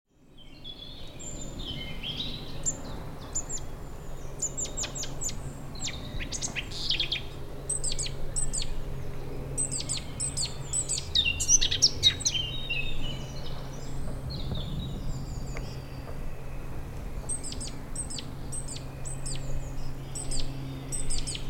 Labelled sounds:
Eurasian Blackcap (Sylvia atricapilla)
- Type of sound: subsong
- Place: Domaine de Ripaille, Haute-Savoie, Rhone-Alpes, France
- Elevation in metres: 400
- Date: 2013-04-16
- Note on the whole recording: a male blackcap